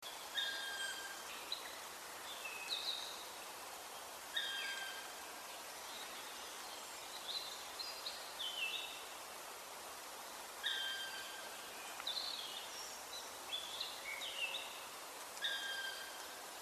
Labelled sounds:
Black Woodpecker (Dryocopus martius)
- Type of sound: call, song
- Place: Heiligenberg (Heidelberg), Karlsruhe, Baden-Württemberg, Germany
- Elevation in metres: 440
- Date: 2019-07-08 06:04